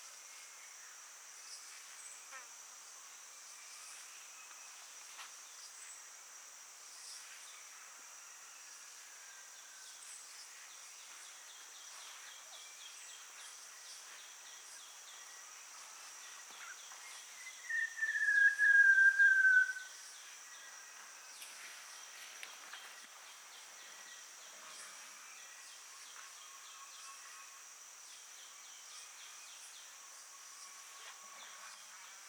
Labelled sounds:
Red-tailed Bristlebill (Bleda syndactylus)
- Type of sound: song